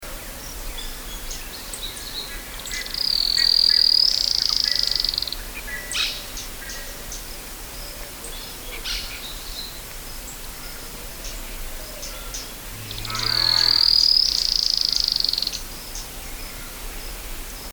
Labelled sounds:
Short-billed Canastero (Asthenes baeri)
- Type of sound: song
- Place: Gran Chaco, Departamento de Tarija, Bolivia
- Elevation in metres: 280
- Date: 2019-07-11 09:12